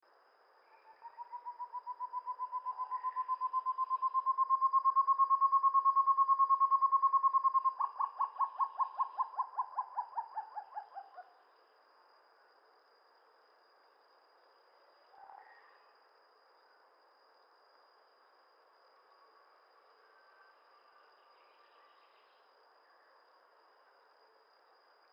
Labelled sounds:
Short-tailed Antthrush (Chamaeza campanisona)
- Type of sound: song
- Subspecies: boliviana
- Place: Refugio Volcanes, Samaipata, Florida, Santa Cruz Department, Bolivia
- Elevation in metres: 1000
- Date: 2021-11-23 06:04